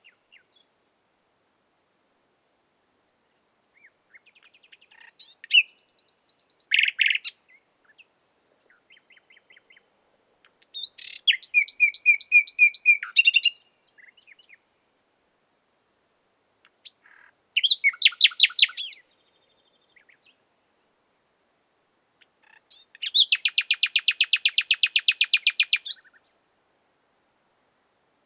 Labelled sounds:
Common Nightingale (Luscinia megarhynchos)
- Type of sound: song